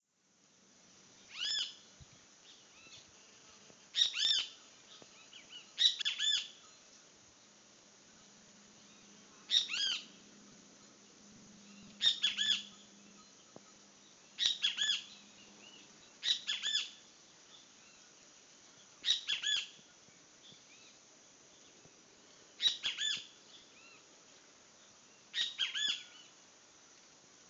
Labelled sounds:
Great Kiskadee (Pitangus sulphuratus)
- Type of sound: call
- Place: Camino al Cocodrilario, San Blas, Nayarit, Mexico
- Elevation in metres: 0
- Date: 2015-03-15 11:30